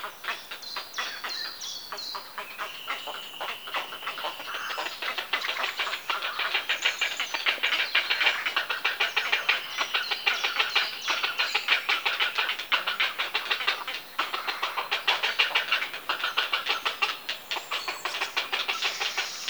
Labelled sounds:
Grey Heron (Ardea cinerea)